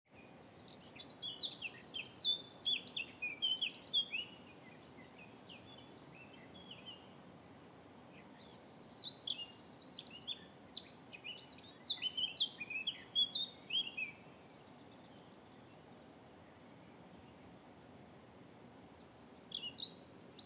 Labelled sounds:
Eurasian Blackcap (Sylvia atricapilla)
- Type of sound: duet, song
- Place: Casali del Manco, Province of Cosenza, Calabria, Italy
- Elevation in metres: 850
- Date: 2023-06-17 14:51